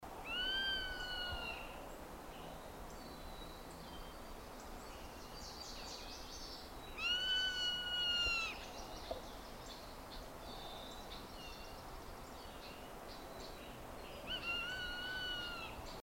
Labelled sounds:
Zone-tailed Hawk (Buteo albonotatus)
- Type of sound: call
- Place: Bushnell Tanks, Maricopa County, Arizona, United States
- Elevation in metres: 1000
- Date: 2014-05-08 12:15